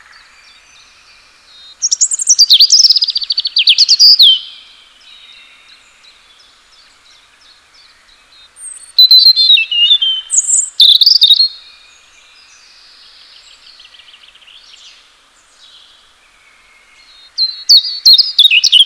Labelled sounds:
European Robin (Erithacus rubecula)
- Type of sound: song